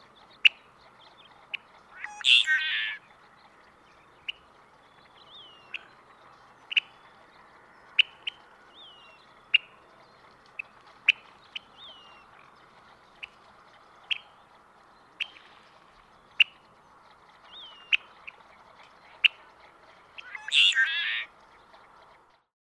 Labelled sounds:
Red-winged Blackbird (Agelaius phoeniceus)